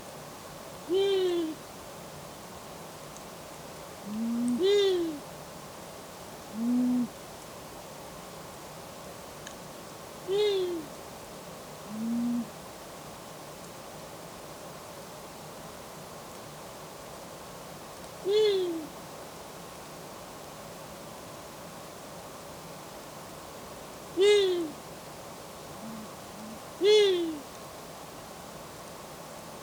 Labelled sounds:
Long-eared Owl (Asio otus)
- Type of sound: call
- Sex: female, male
- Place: Chassey, Côte-d'Or, Bourgogne-Franche-Comté, France
- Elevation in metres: 320
- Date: 2023-04-09 00:44